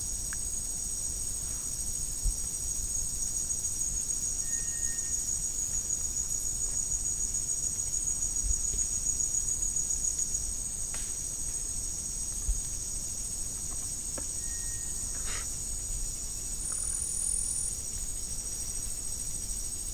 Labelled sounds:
Cinereous Tinamou (Crypturellus cinereus)
- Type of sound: song